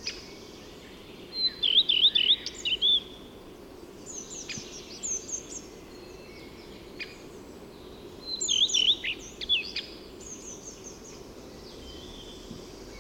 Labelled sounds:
Common Redstart (Phoenicurus phoenicurus)
- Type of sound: song